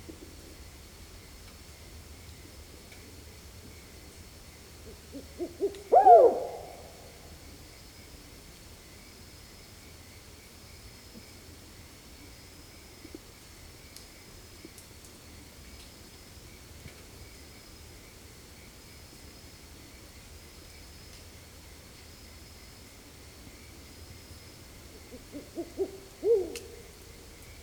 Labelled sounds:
Black-banded Owl (Strix huhula)